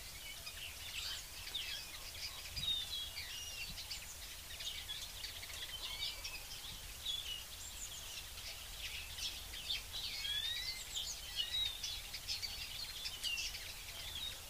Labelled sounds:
Common Linnet (Linaria cannabina)